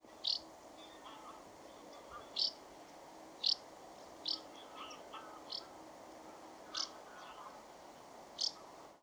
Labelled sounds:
Common House Martin (Delichon urbicum)
- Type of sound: flight call
- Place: Ängsbacka, Umeå Municipality, Västerbottens län, Sweden
- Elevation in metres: 0
- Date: 2019-08-13 08:00